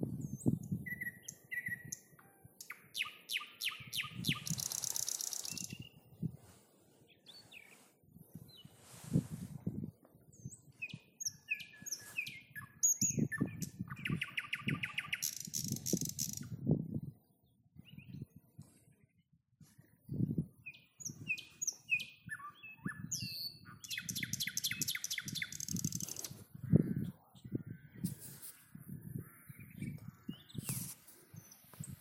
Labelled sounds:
Thrush Nightingale (Luscinia luscinia)
- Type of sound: song